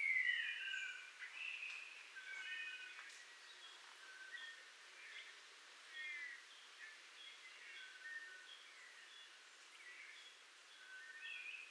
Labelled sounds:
Long-tailed Manakin (Chiroxiphia linearis)
- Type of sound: call